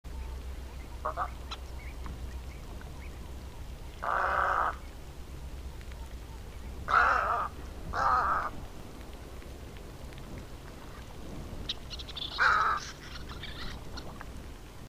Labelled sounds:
Little Egret (Egretta garzetta)
- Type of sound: call
- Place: salinas de bonanza, sanlúcar de barrameda, cádiz, andalucía, Spain
- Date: 2016-06-18